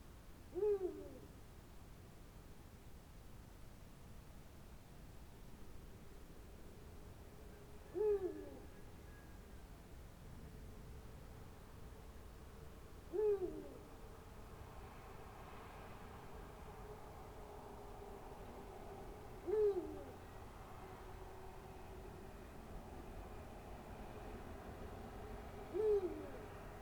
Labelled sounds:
Eurasian Eagle-Owl (Bubo bubo)
- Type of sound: song